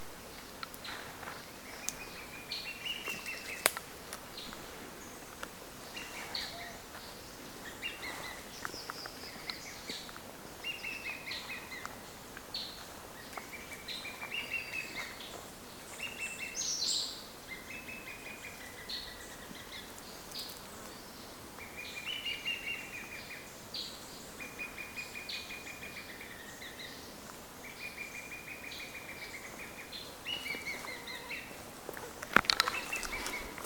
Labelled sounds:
Dusky Antbird (Cercomacroides tyrannina)
- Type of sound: song
- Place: Tikal, Peten, Guatemala
- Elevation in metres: 300
- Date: 2016-12-18 13:30